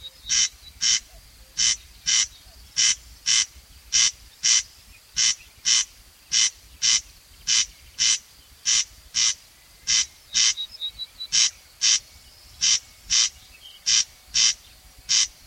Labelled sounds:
Corn Crake (Crex crex)
- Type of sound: song